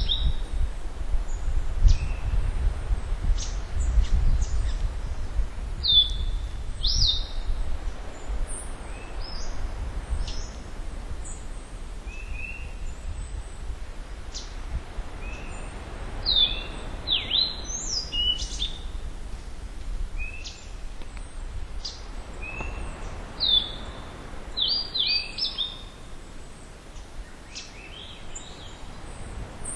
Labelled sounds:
Sooty Fox Sparrow (Passerella unalaschcensis)
- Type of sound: song